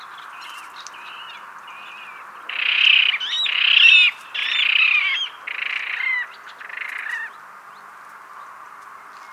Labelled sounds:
Water Rail (Rallus aquaticus)
- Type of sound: call
- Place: Lattes, Hérault, Languedoc-Roussillon Midi-Pyrénées, France
- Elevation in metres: 0
- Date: 2024-02-14 18:25